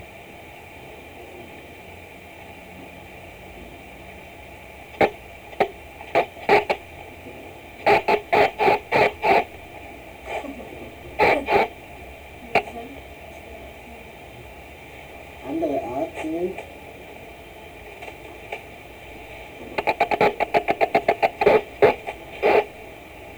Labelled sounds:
Poecilimon martinae
- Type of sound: calling song, female song
- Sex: female, male
- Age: adult
- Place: Antalya, Cirali Olimpos (ca. 60 km ssw Antalya) (30° 28' E, 36° 24' N), elev. 10 m, coll. K.-G. Heller, location: loc_HEL00018, Turkey
- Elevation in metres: 10
- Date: 2000-06-01
- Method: studio recording
- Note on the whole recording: original filename: POMT0011.wav, original species name: P. m. martinae, M1 +Bat-detector, ab 390 ohne Batdetector; P. birandi im Hintergrund; antwortet auf CH5450, dieses mit Bat Detektor; Dateireihenfolge 7,8,k6,09,k7,10,k8,11,k9